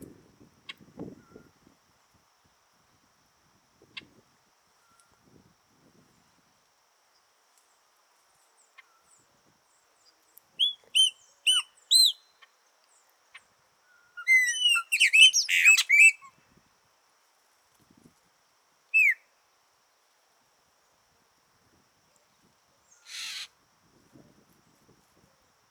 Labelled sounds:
Chopi Blackbird (Gnorimopsar chopi)